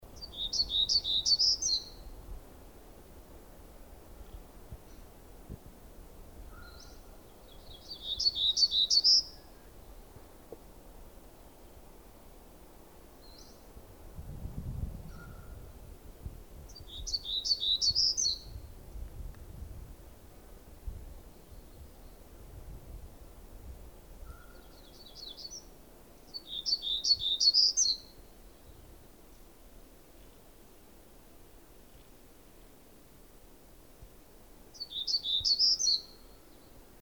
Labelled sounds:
Black-throated Grey Warbler (Setophaga nigrescens)
- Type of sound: song
- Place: Observatorio area, Sierra San Pedro Martir, Baja California, Mexico
- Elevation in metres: 2600
- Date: 2006-05-09
- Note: 1st cut of this individual